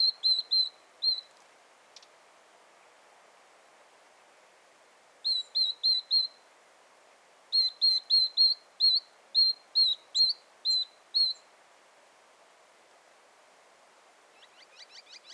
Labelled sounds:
Masked Gnatcatcher (Polioptila dumicola)
- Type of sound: song
- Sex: female, male
- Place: Lavalleja, Uruguay
- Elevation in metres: 220
- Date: 2015-09-19 16:30